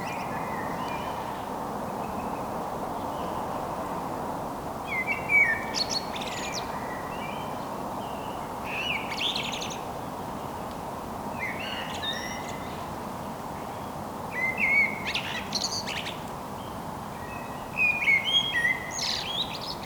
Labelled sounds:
Common Blackbird (Turdus merula)
- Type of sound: song